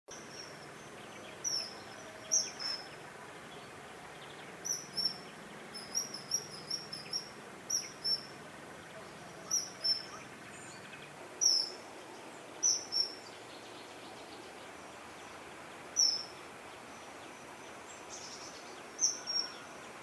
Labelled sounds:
Common Kingfisher (Alcedo atthis)
- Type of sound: call, song
- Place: Alvega, Abrantes, Santarém, Portugal
- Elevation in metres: 50
- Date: 2013-09-14 12:30